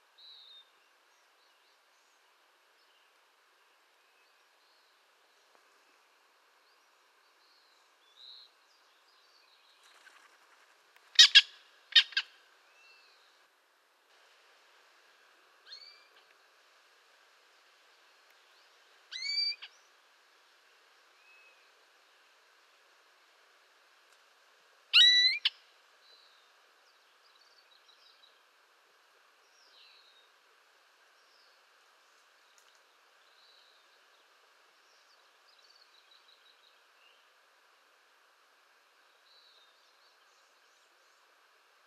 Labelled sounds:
Eared Quetzal (Euptilotis neoxenus)